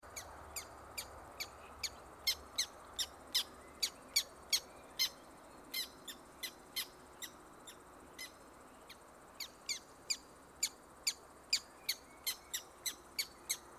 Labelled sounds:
Black Tern (Chlidonias niger)
- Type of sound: alarm call
- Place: Nereta, Neretas pagasts, Nereta Municipality, Latvia
- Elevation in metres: 80
- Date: 2016-06-29 22:26